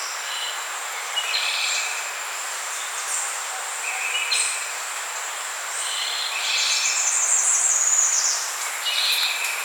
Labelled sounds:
Spot-crowned Euphonia (Euphonia imitans)
- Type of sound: call
- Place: Carara, Puntarenas, Costa Rica
- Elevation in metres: 40
- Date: 2019-01-07 10:47